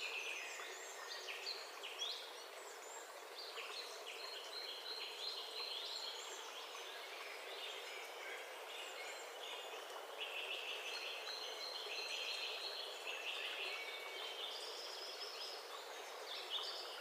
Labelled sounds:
Grey-headed Woodpecker (Picus canus)